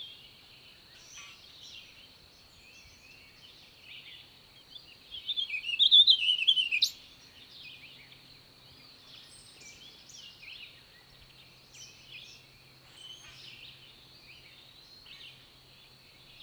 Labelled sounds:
Warbling Vireo (Vireo gilvus)
- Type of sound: song